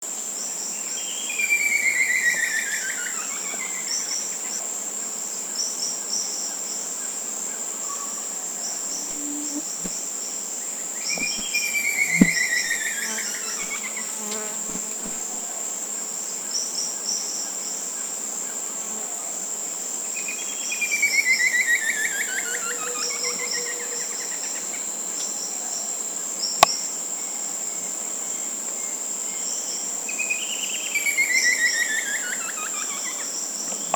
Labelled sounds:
Amazonian Barred Woodcreeper (Dendrocolaptes certhia)
- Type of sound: song
- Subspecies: concolor
- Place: Cujubim, Rondônia, Brazil
- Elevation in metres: 110
- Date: 2014-11-08 06:00
- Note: FCF1151 - Fonoteca Casa da Floresta